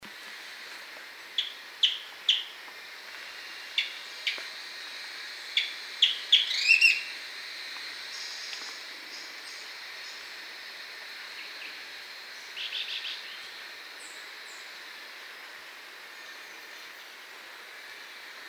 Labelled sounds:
Serra do Mar Tyrant-Manakin (Neopelma chrysolophum)
- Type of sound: call, song
- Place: Serra do Mar State Park. Santa Virgínia, Brazil
- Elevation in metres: 900
- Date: 2009-04-20 09:36